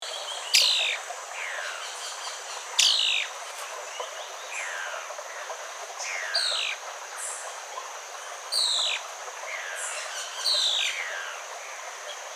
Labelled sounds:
Ocellated Antbird (Phaenostictus mcleannani)
- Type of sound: call
- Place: Ibe Igar Trail, Nusagandi, Panama Province, Panama
- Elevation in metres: 400
- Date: 2009-03-18 09:00